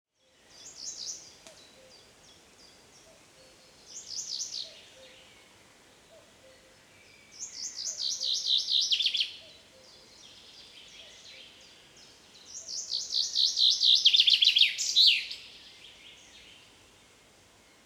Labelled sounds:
Common Chaffinch (Fringilla coelebs)
- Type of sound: song
- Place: Svalovychi, Lyubeshivs'kyi district, Volyn Oblast, Ukraine
- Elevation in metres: 140
- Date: 2023-05-17 10:25